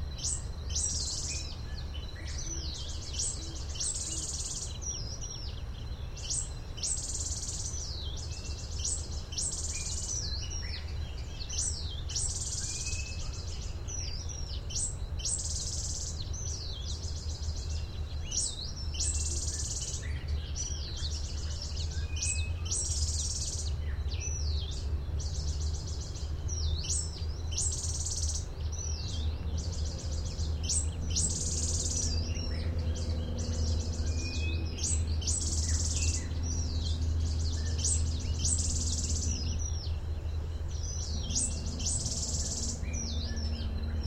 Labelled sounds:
Black-chested Sparrow (Peucaea humeralis)
- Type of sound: song